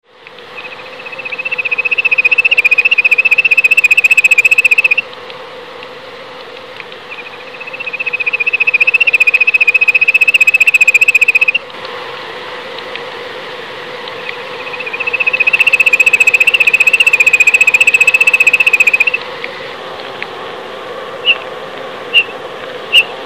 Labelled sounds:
Spotted Nothura (Nothura maculosa)
- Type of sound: call
- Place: Fazenda America, Bonito, Mato Grosso do Sul, Brazil
- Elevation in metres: 320
- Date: 2004-01-08 18:00